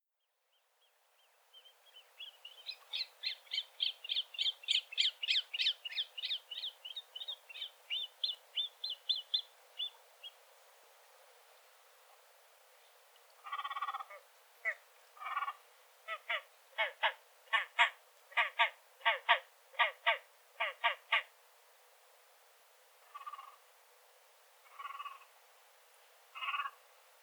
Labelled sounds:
Great Crested Grebe (Podiceps cristatus)
- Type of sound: begging call, call
- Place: Rosnay, Indre, Centre, France
- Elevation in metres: 100
- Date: 2015-07-25 18:19